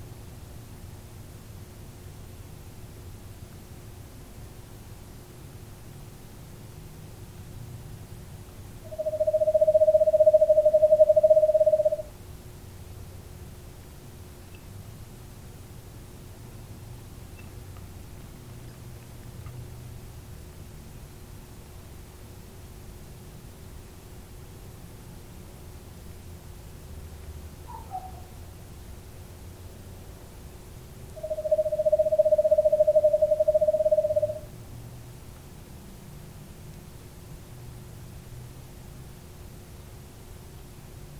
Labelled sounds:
Eastern Screech Owl (Megascops asio)
- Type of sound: call